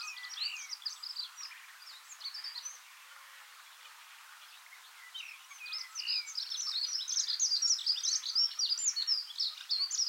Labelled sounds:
Dunnock (Prunella modularis)
- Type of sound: song